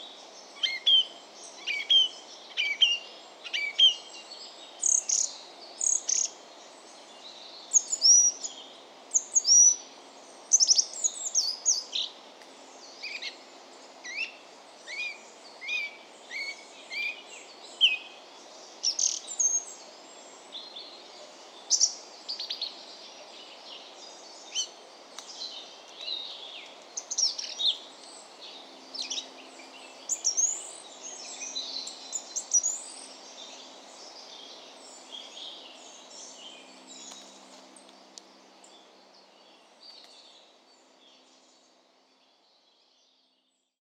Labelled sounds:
Song Thrush (Turdus philomelos)
- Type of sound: song